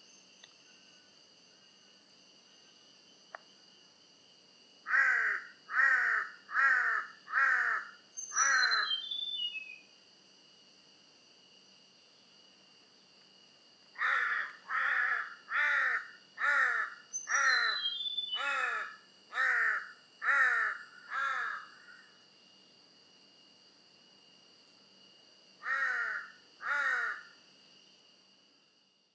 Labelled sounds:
Large-billed Crow (Corvus macrorhynchos)
- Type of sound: call